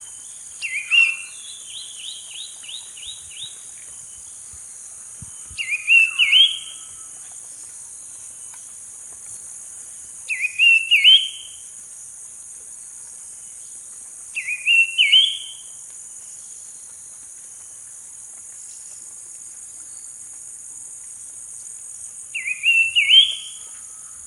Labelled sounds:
White-chested Babbler (Pellorneum rostratum)
- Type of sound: song
- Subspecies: macropterum
- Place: Rainforest Discovery Center, Sepilok, Sabah, Borneo, Malaysia
- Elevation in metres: 20
- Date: 2009-07-12 07:12